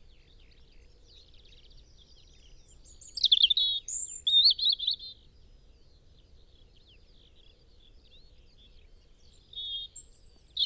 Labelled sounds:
European Robin (Erithacus rubecula)
- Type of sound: song